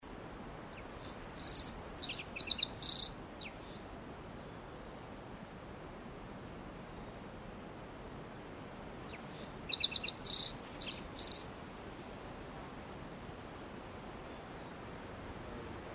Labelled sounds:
Black-faced Bunting (Emberiza spodocephala)
- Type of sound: song
- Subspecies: personata
- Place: Yuzhno-Sakhalinsk, Gorod Yuzhno-Sakhalinsk, Sakhalin Oblast, Russian Federation
- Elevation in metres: 160
- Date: 2013-07-11 11:00